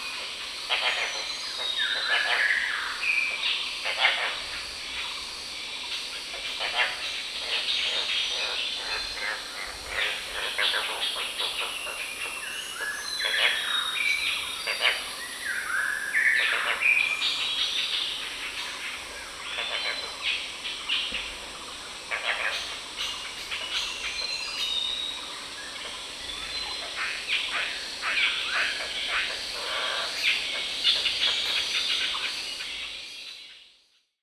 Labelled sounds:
Red-bearded Bee-eater (Nyctyornis amictus)
- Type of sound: call